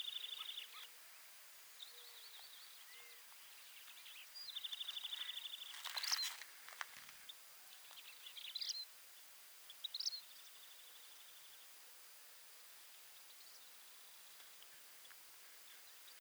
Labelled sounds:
Vermilion Flycatcher (Pyrocephalus obscurus)
- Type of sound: song